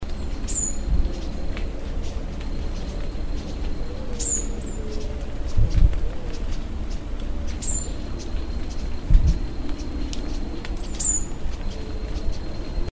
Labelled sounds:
White-rimmed Warbler (Myiothlypis leucoblephara)
- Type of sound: call
- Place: Ijuí, Rio Grande do Sul, Brazil
- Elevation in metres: 320
- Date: 2011-03-29 08:00